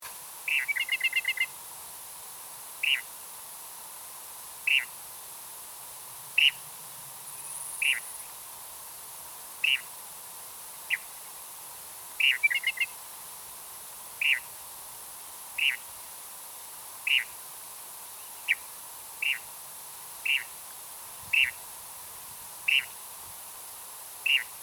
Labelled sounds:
Western Meadowlark (Sturnella neglecta)
- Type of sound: call
- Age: adult
- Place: Pershing County, Nevada, United States
- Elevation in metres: 1800
- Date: 2019-07-01 07:00
- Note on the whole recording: About 40m away in sagebrush steppe